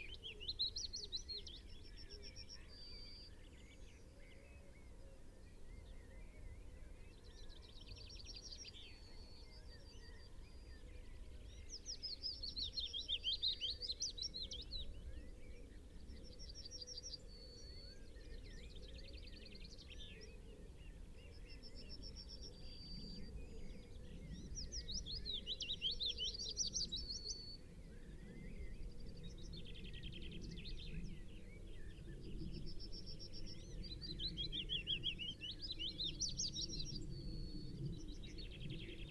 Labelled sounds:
Willow Warbler (Phylloscopus trochilus)
- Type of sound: song